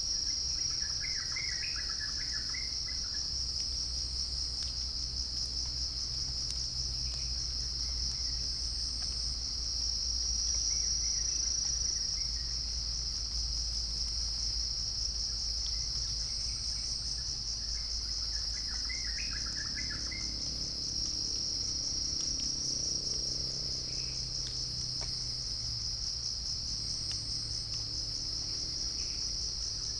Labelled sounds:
Yellow-vented Bulbul (Pycnonotus goiavier)
- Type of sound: song
- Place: EFFORTS project, Oil palm plots, Sumatra, Jambi, Indonesia
- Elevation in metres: 70
- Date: 2017-09-02 09:00
- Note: two individuals probably males, singing on Oil palm plantation. Recording distance was 15 meters. Recorded by Kevin Darras during EFFORTS project. Identified by Andres Angulo R